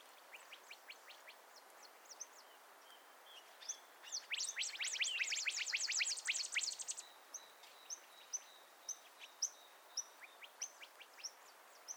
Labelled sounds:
Plain-tailed Warbling Finch (Microspingus alticola)
- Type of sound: call